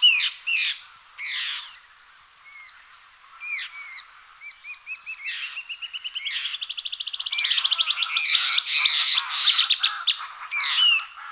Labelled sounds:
Band-tailed Antbird (Hypocnemoides maculicauda)